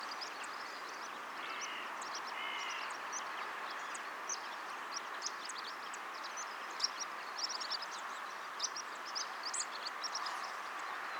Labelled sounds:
Cirl Bunting (Emberiza cirlus)
- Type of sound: flight call
- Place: Lège-Cap-Ferret, Gironde, Nouvelle-Aquitaine, France
- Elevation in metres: 10
- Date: 2019-10-21 09:00